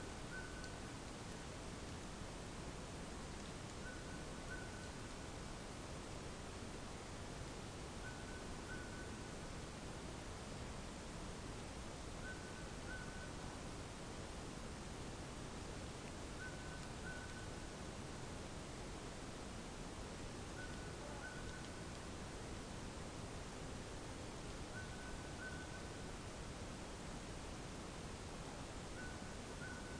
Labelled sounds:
Mountain Scops Owl (Otus spilocephalus)
- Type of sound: call
- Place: Wangdue Phodrang, Bhutan
- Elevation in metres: 1300
- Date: 2017-02-26 03:00